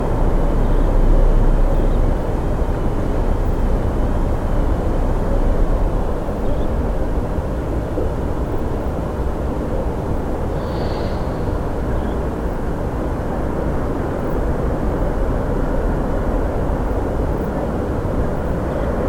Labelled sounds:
Curlew Sandpiper (Calidris ferruginea)
- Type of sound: nocturnal flight call
- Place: Ferrol (cerca de Narón), A Coruña, Galicia, Spain
- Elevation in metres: 10
- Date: 2021-09-16 23:30